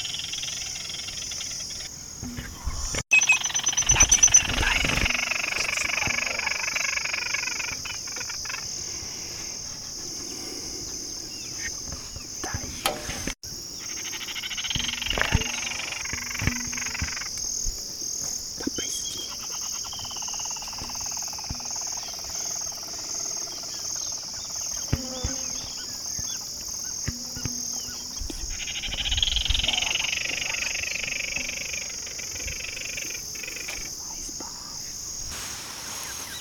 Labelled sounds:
Grey-breasted Crake (Laterallus exilis)